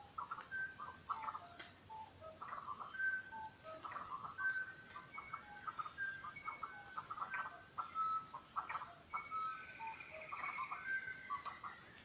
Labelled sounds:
Song Wren (Cyphorhinus phaeocephalus)